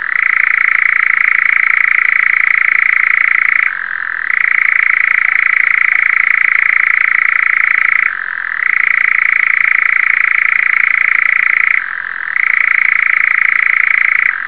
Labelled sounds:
European Nightjar (Caprimulgus europaeus)
- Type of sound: song